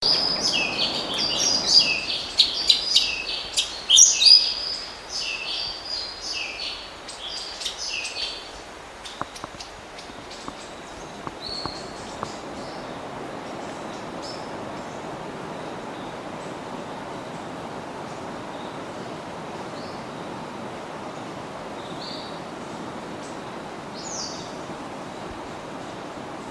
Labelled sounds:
Giant Sunbird (Dreptes thomensis)
- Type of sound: song
- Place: Monte Carmo, Sao Tome
- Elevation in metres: 130
- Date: 2016-08-08 18:00